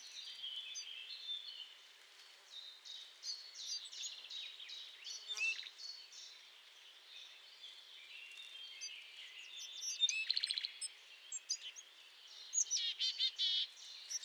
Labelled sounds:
Willow Tit (Poecile montanus)